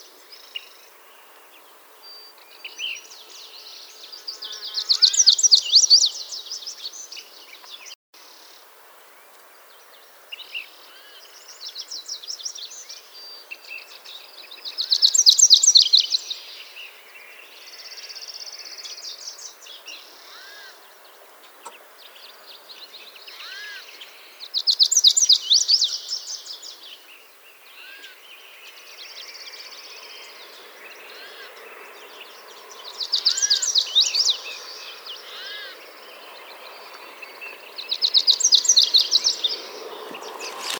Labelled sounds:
Lazuli Bunting (Passerina amoena)
- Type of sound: song